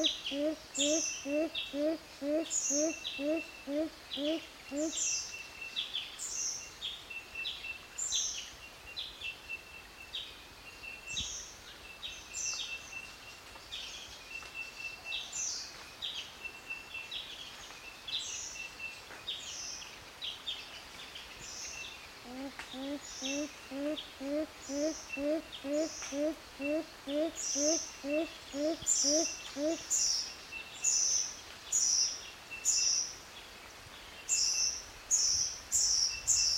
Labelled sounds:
Lemon Dove (Columba larvata)
- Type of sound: song